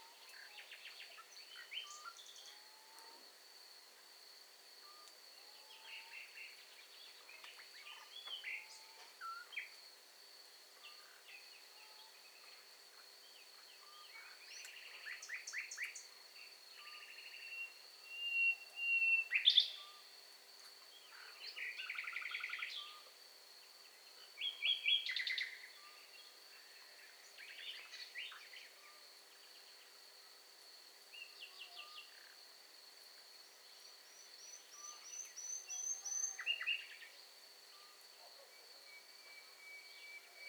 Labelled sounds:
Common Nightingale (Luscinia megarhynchos)